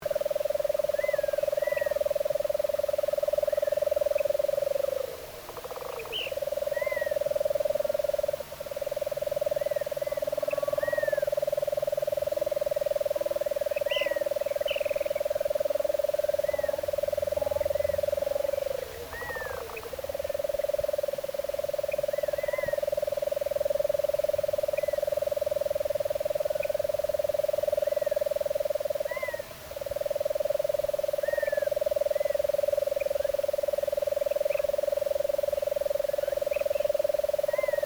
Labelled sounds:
Lesser Nighthawk (Chordeiles acutipennis)
- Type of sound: call
- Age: adult
- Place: Cibola, La Paz County, Arizona, United States
- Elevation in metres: 70
- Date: 2020-05-20 05:30
- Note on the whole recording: About 10m away on desert pavement/creosote flats